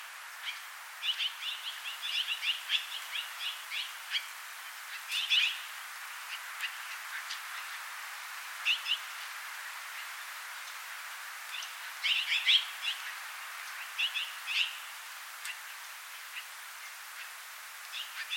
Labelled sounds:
Mexican Jay (Aphelocoma wollweberi)
- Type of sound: call
- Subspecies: arizonae
- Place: FR 42B, East Turkey Creek Rd, Chiricahuas, Cochise County, Arizona, United States
- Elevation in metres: 1900
- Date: 2013-05-04 06:40